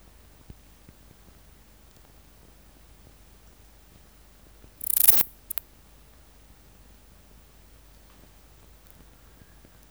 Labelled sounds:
Asturian Saddle Bush-cricket (Lluciapomaresius asturiensis)
- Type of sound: calling song
- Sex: male
- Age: adult
- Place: D. Vila Real, S. de Alvao, Mondim de Basto, Portugal
- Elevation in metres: 700
- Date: 1993-09-13
- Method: studio recording
- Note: Filename: uras9313_125.wav; light: position-detection lamp; tape no.: R93-3; freisitzend; Mikroentfernung 5 cm